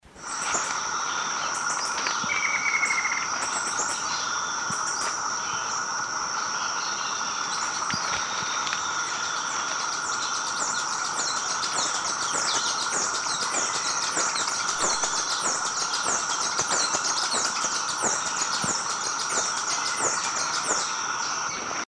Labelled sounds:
Pearly-breasted Conebill (Conirostrum margaritae)
- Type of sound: song
- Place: Isla nueva cerca del ACTS Field Station, río Napo, Loreto, Peru
- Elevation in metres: 110
- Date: 2014-09-23 08:00